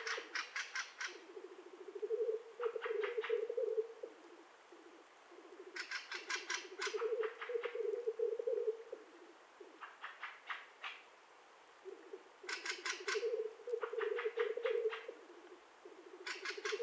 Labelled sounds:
Black Grouse (Lyrurus tetrix)